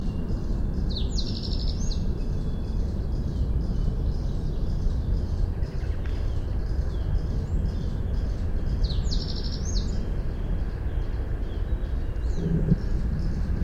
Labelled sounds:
Yellow-eyed Junco (Junco phaeonotus)
- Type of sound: song, squirrel
- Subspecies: phaeonotus
- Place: Mex DF entrance Desierto de los Leones, Mexico
- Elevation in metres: 2900
- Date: 2017-01-11 07:30